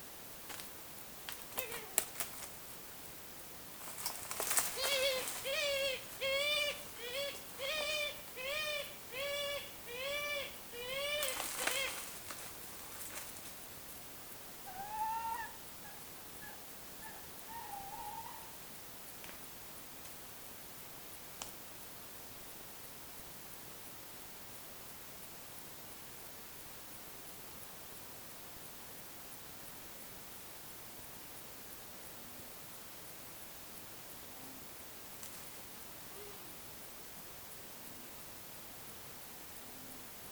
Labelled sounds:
Long-eared Owl (Asio otus)